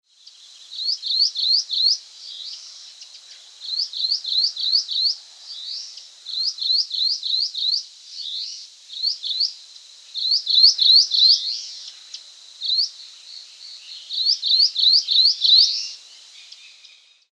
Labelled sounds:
Rufous-crowned Greenlet (Hylophilus poicilotis)
- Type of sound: song
- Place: PN Iguazu, Misiones, Argentina
- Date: 1993-08-08